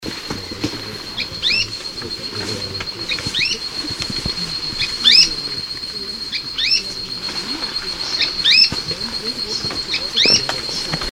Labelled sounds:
Azara's Spinetail (Synallaxis azarae)
- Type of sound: song
- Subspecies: ochracea
- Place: El Oro: Reserva Buenaventura 9 km WNW Piñas, Ecuador
- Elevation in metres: 900
- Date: 1992-08-29 06:20